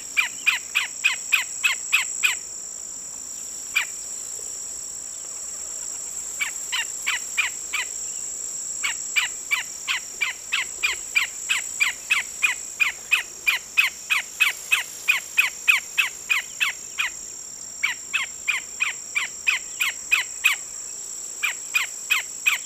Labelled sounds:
Greater Yellowlegs (Tringa melanoleuca)